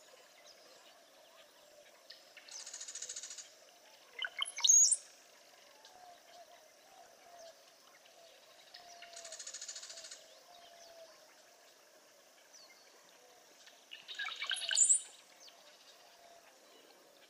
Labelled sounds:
Brown-headed Cowbird (Molothrus ater)